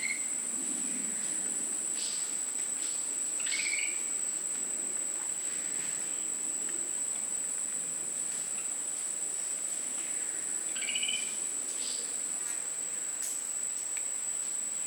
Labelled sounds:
Zimmer's Tody-Tyrant (Hemitriccus minimus)
- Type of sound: song